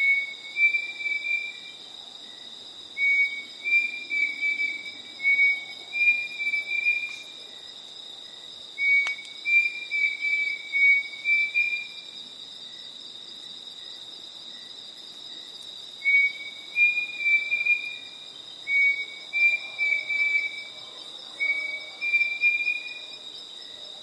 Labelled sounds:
Pavonine Cuckoo (Dromococcyx pavoninus)
- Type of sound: song